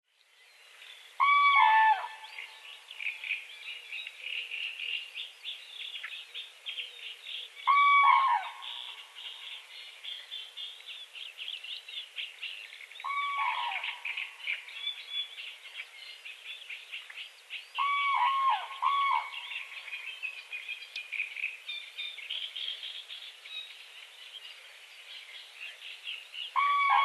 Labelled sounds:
Common Crane (Grus grus)
- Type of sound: call, song
- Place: Pūre parish, Tukums Municipality, Latvia
- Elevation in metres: 50
- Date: 2016-05-20 18:34
- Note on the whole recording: In breeding area Recorded from webcam Bittern (Lielais dumpis), Tukums district, Pure parish, Latvia